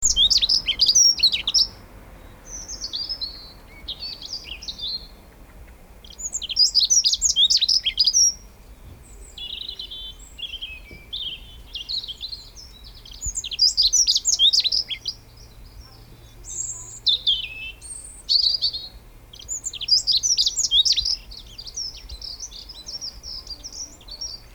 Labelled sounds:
Dunnock (Prunella modularis)
- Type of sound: song
- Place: North Norfolk District (near Holt), Norfolk, England, United Kingdom
- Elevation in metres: 60
- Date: 2015-03-27 18:30